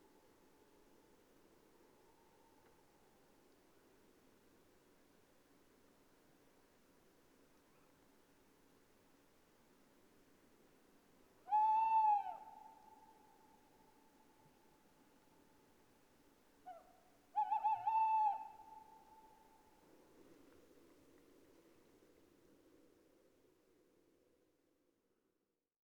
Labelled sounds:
Tawny Owl (Strix aluco)
- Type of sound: song